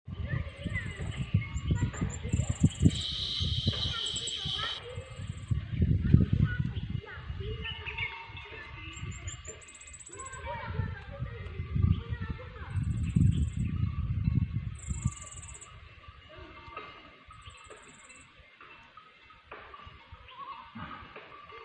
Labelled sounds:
Red-throated Twinspot (Hypargos niveoguttatus)
- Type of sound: song
- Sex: male
- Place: Mandegee farm, oloitoktok, Kenya
- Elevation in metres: 1500
- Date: 2020-09-16
- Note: human voices in the background